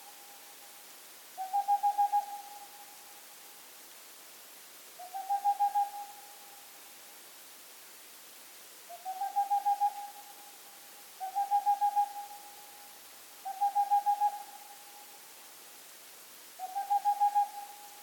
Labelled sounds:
Boreal Owl (Aegolius funereus)
- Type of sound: song